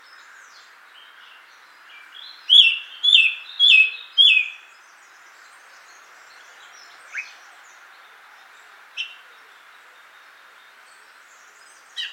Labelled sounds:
Song Thrush (Turdus philomelos)
- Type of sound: begging call, call, song
- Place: Głogów (near Ruszowice), głogowski, Województwo dolnośląskie, Poland
- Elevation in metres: 100
- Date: 2019-07-04 5:30
- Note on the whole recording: the par (South Park)